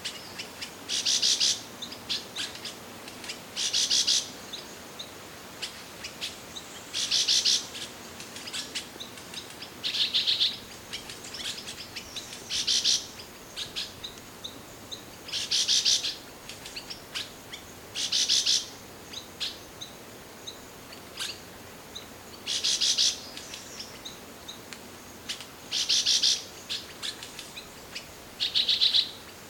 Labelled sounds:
Chestnut-bellied Euphonia (Euphonia pectoralis)
- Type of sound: song